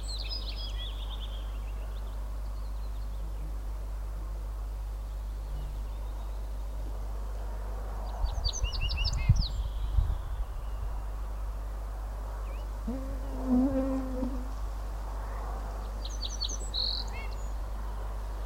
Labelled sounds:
Little Bunting (Emberiza pusilla)
- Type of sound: song